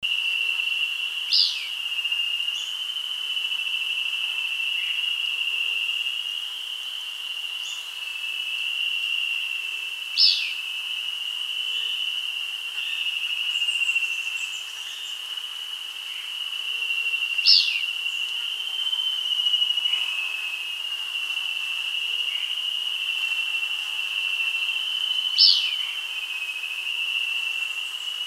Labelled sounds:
Mountain Elaenia (Elaenia frantzii)
- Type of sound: song
- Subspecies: browni
- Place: road towards San Lorenzo ridge, above El Dorado, Santa Marta, Magdalena, Colombia
- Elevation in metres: 2250
- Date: 2019-05-31 08:20